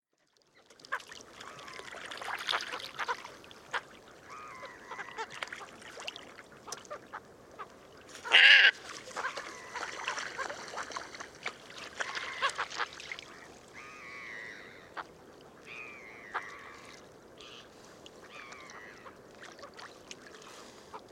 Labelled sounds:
Slender-billed Gull (Chroicocephalus genei)
- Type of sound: call
- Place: El Baix Ebre (near L'Ampolla), Tarragona, Catalunya, Spain
- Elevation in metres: 0
- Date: 2020-01-11 09:00
- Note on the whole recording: Calls from a feeding group